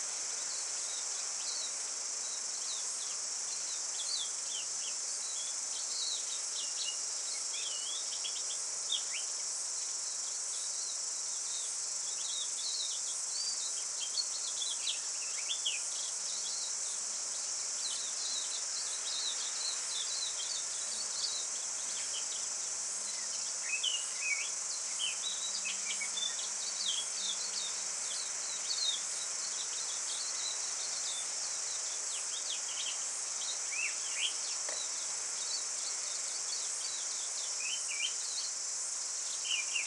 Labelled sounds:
Silvereye (Zosterops lateralis)